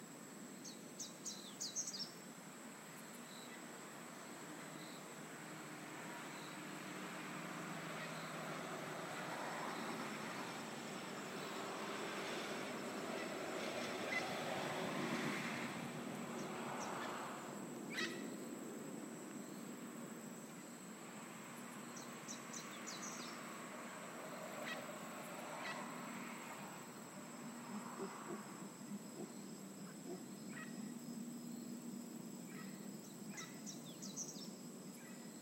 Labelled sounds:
Chestnut-capped Warbler (Basileuterus delattrii)
- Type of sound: dawn song
- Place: Corregimiento de Cristóbal (near Colón), Colón, Provincia de Colón, Panama
- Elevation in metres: 20
- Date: 2021-03-31 06:00
- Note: I believe this is the dawn song of a Rufous-capped Warbler. I saw the bird in a tree at dawn, so the lighting was poor. Couldn't make out any details, but the posture was horizontal like that of a warbler and the tone of the song seems like a warbler to me. The bird was recorded at about 6 meters away and 4 meters high in a tree